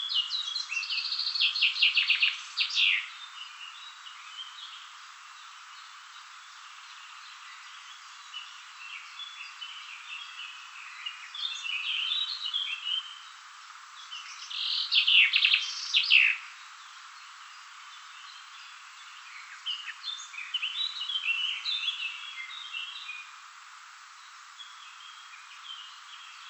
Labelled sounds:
Common Chaffinch (Fringilla coelebs)
- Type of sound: song